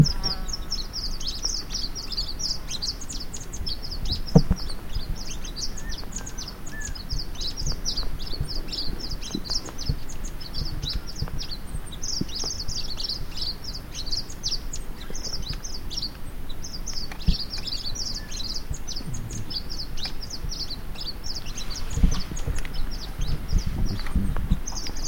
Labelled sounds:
Glossy Flowerpiercer (Diglossa lafresnayii)
- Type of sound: song
- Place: Zuro Loma, Nono, Quito, Pichincha, Ecuador
- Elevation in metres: 3100
- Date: 2023-10-25 09:41
- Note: Song recorded, with a fly and Chestnut-crowned Antpitta